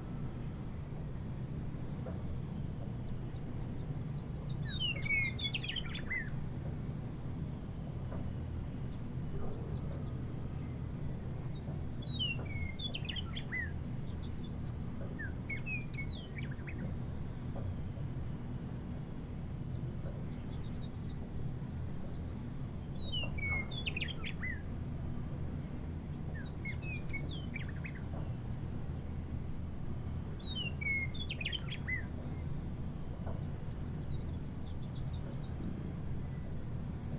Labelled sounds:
Western Meadowlark (Sturnella neglecta)
- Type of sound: song